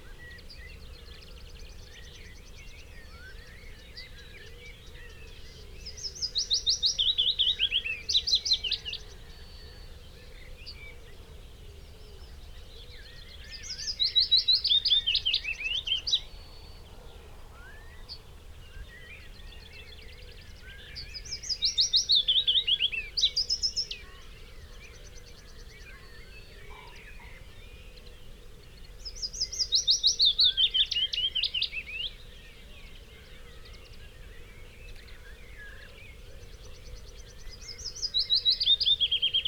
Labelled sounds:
Willow Warbler (Phylloscopus trochilus)
- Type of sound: song